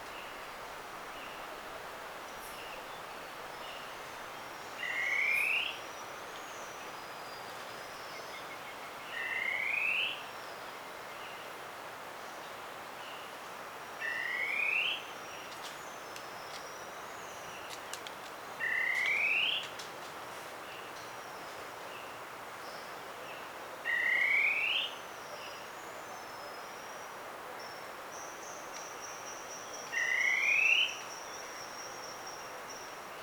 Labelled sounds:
Streaked Wren-Babbler (Gypsophila brevicaudata)